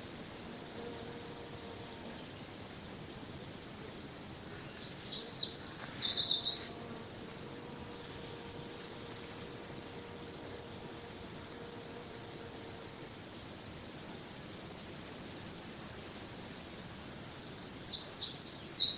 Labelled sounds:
Iberian Chiffchaff (Phylloscopus ibericus)
- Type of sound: song